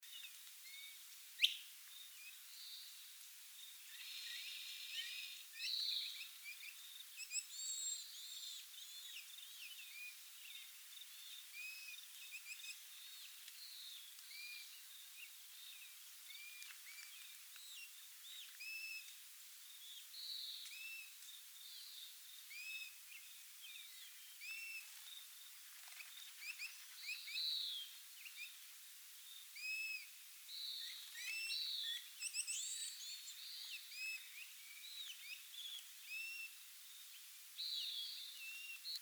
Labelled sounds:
Dusky-capped Flycatcher (Myiarchus tuberculifer)
- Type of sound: call, interaction calls
- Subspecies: olivascens
- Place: Cave Creek Canyon, Middle Fork, Chiricahua Mountains, Cochise County, Arizona, United States
- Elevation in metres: 1700
- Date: 2006-07-19 06:40
- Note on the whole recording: variety of calls, starting with a whit, and including clear peeur, a couple of excited interaction/contact calls